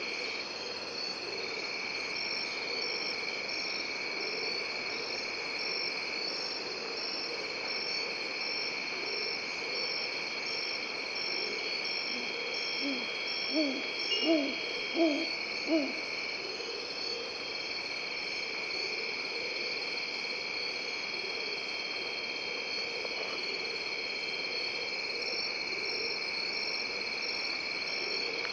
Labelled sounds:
Mottled Owl (Strix virgata)
- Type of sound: song